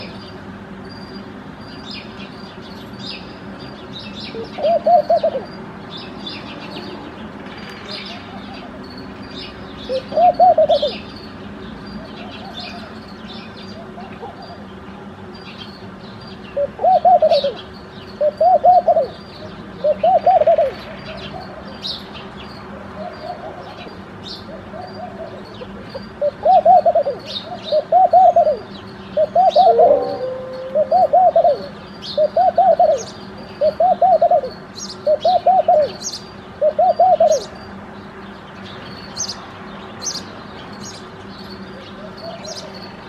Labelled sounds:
Laughing Dove (Spilopelia senegalensis)
- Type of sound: song
- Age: adult
- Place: Yerevan, Yerevan, Armenia
- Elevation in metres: 1000
- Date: 2020-03-25 07:30